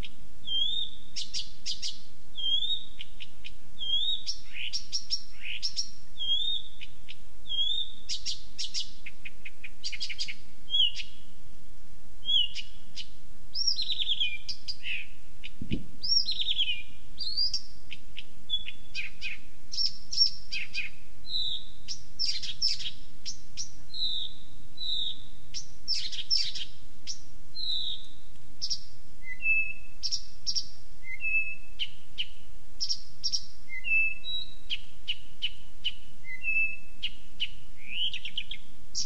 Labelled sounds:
Blyth's Reed Warbler (Acrocephalus dumetorum)
- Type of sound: song